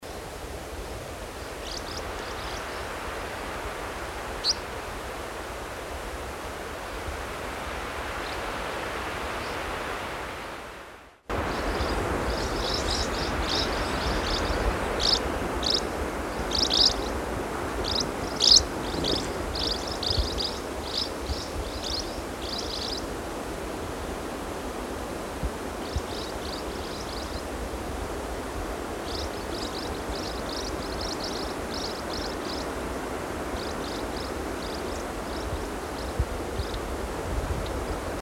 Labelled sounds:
Pale-footed Swallow (Orochelidon flavipes)
- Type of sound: flight call
- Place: Zamora-Chinchipe: Reserva Tapichalaca, near Q. Cristopher Parson, Ecuador
- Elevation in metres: 2150
- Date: 2004-02-09 16:15